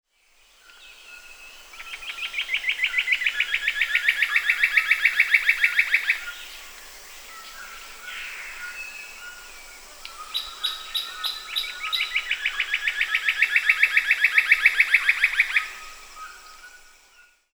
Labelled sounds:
Hoffmanns's Woodcreeper (Dendrocolaptes hoffmannsi)
- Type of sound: canto
- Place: Tabajara - Igarapé do Marmelo - MD do Machado, Brazil
- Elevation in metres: 100
- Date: 2018-07-31 10:00